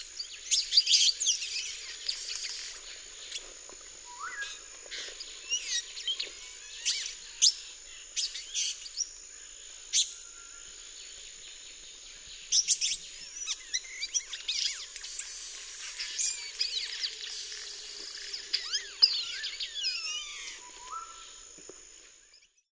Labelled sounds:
Crested Malimbe (Malimbus malimbicus)